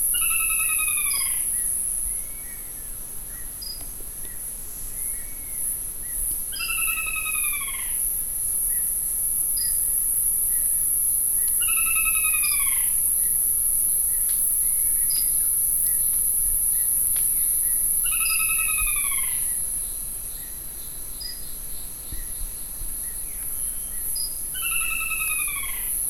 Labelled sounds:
Buff-throated Foliage-gleaner (Automolus ochrolaemus)
- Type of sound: song